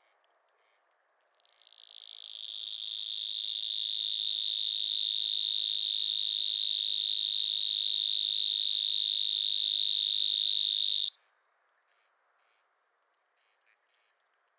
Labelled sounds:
Savi's Warbler (Locustella luscinioides)
- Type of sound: song